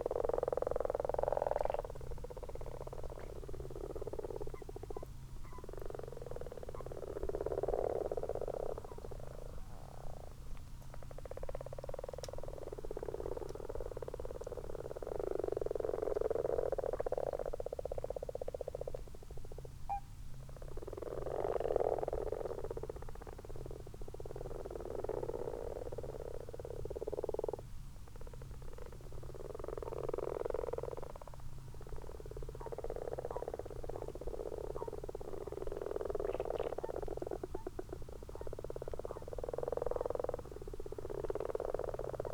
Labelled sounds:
Common Frog (Rana temporaria)
- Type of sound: advertisement call